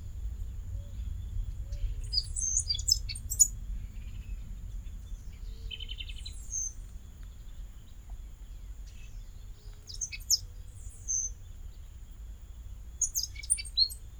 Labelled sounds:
White-vented Euphonia (Euphonia minuta)
- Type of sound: song